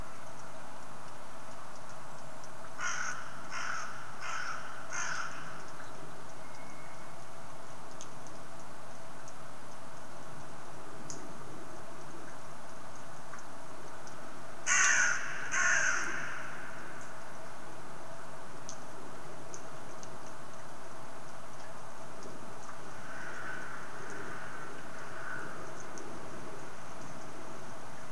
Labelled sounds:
Hooded Crow (Corvus cornix)
- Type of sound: flight call
- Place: sttv (near Frederiksberg), Frederiksberg Municipality, Capital Region of Denmark, Denmark
- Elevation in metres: 10
- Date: 2023-12-28 07:55